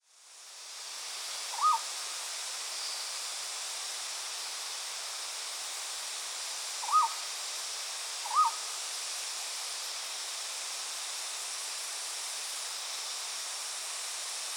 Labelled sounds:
Necklaced Barbet (Psilopogon auricularis)
- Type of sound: call
- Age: adult
- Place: Bach Ma National Park, Vietnam
- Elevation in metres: 1000
- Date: 2022-06-03 09:00